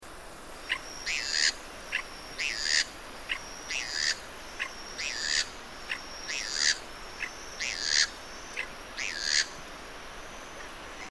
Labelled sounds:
White-headed Wren (Campylorhynchus albobrunneus)
- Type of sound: call
- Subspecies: harterti
- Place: RNA Las Tangaras, Choco, Colombia
- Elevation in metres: 1800
- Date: 2011-06-24 09:00
- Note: natural vocalization; calls from a distant pair of birds